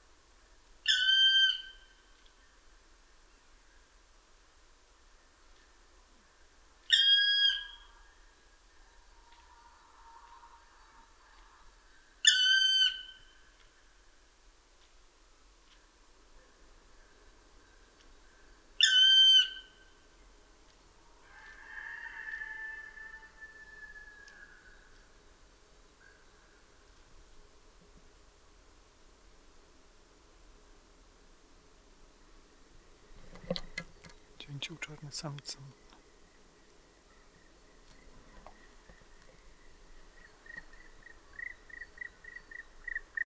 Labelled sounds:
Black Woodpecker (Dryocopus martius)
- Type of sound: song